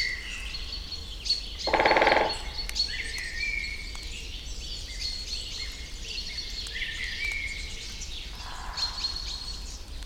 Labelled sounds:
Great Spotted Woodpecker (Dendrocopos major)